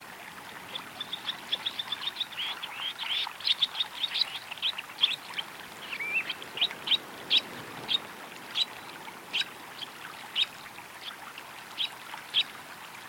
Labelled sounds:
Purple Sandpiper (Calidris maritima)
- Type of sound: call
- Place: Hotellneset, Longyearbyen, Norway
- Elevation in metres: 10
- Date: 2012-08-12 14:00
- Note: Feeding of several birds along a small stream